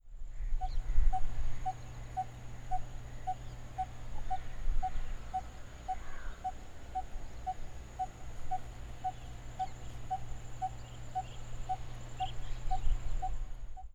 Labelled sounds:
Coppersmith Barbet (Psilopogon haemacephalus)
- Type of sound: song
- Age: adult
- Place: Chollangi, East Godavari, Andhra Pradesh, Coringa Wildlife Sanctuary, India
- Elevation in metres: 0
- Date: 2020-02-23 08:30
- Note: Singing from the tree top. Ecotone of magrove forest, scrub and fish ponds